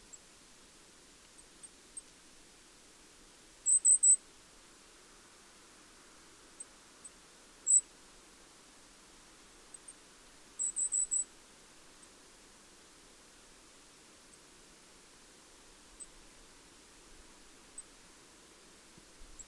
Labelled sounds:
Goldcrest (Regulus regulus)
- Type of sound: call